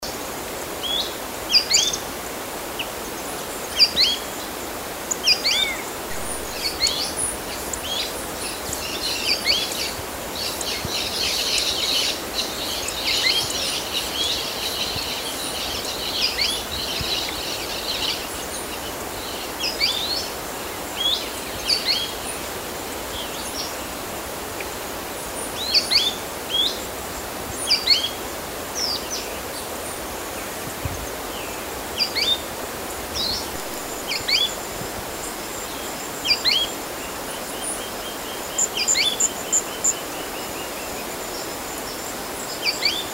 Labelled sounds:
Sooty-fronted Spinetail (Synallaxis frontalis)
- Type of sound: song
- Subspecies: fuscipennis
- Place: Calilegua National Park, Jujuy, Argentina
- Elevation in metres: 800
- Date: 2009-03-13